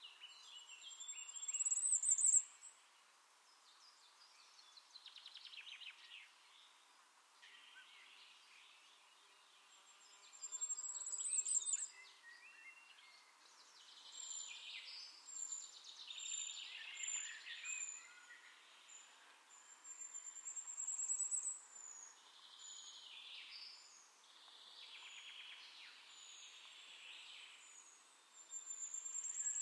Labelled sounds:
Common Firecrest (Regulus ignicapilla)